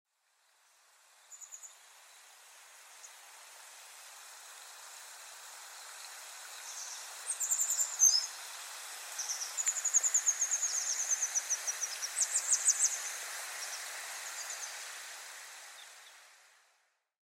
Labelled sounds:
Grey Wagtail (Motacilla cinerea)
- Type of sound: song
- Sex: male
- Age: adult
- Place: Estuário do Âncora, Caminha, Viana do Castelo, Portugal
- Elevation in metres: 0
- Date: 2022-10-07 18:49